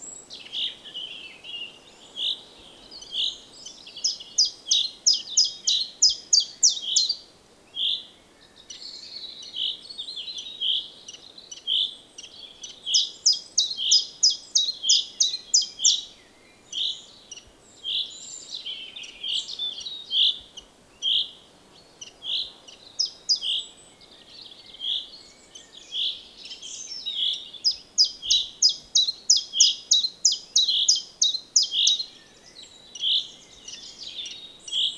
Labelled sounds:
Common Chiffchaff (Phylloscopus collybita)
- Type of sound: song